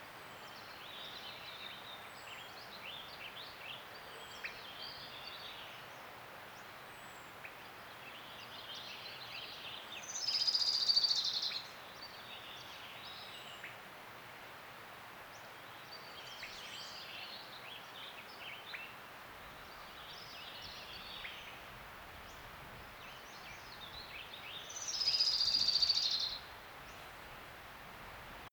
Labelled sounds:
Orange-crowned Warbler (Leiothlypis celata)
- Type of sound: song